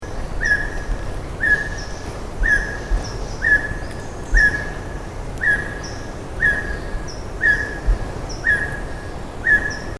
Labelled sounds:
Blue-eared Barbet (Psilopogon duvaucelii)
- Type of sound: call
- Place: Cat Tien National Park, Cochinchina, Vietnam
- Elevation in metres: 100
- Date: 2009-12-08 10:00
- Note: the other call (see Robson 2005)